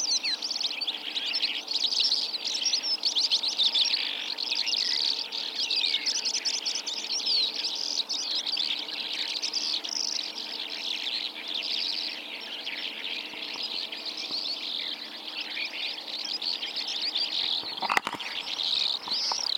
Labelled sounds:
Calandra Lark (Melanocorypha calandra)
- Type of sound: song